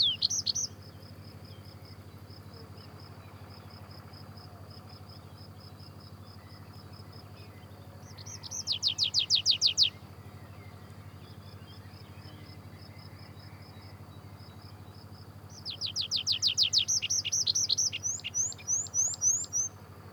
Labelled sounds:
Tree Pipit (Anthus trivialis)
- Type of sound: song